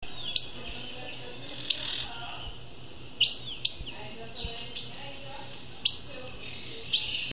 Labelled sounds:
Silver-beaked Tanager (Ramphocelus carbo)
- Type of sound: call
- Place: Pantanal do Miranda - MS, Brazil
- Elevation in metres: 100
- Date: 2010-05-19 10:51